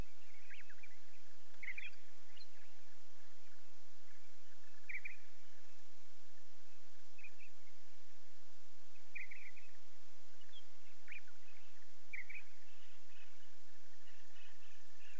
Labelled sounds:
Princess Parrot (Polytelis alexandrae)
- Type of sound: call, flight call
- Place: Gibson Desert North, Shire of East Pilbara, Western Australia, Australia
- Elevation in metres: 320
- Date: 2018-10-02 05:00
- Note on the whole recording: Automated recording using an unattended Wildlife Acoustics SM4 unit. Small flock of Princess Parrot seen in the area by myself on the same morning, and birds seen by others in the week preceding. Confident ID